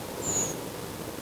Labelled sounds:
Redwing (Turdus iliacus)
- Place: Santa Coloma de Queralt, Baixa Segarra, Catalunya, Spain
- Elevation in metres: 700
- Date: 2020-10-17 07:30